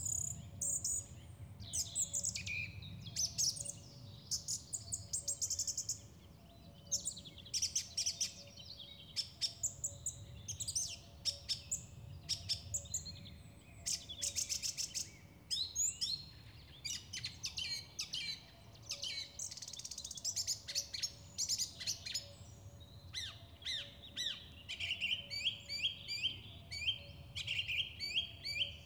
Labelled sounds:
Song Thrush (Turdus philomelos)
- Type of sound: song